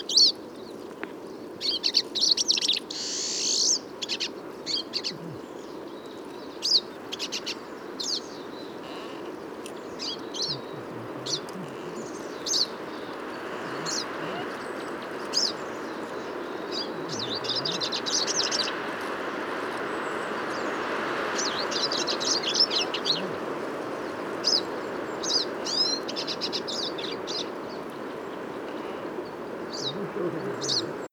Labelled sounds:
Pine Siskin (Spinus pinus)
- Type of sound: call
- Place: Big Bar Lake, British Columbia, Canada
- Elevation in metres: 1100
- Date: 2019-04-28 15:00
- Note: Recording normalized to -3 dB